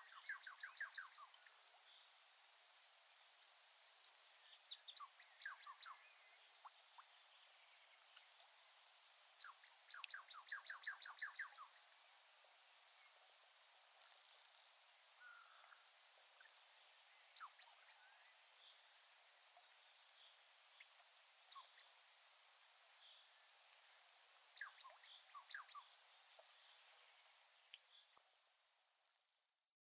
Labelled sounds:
Common Shelduck (Tadorna tadorna)
- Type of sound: call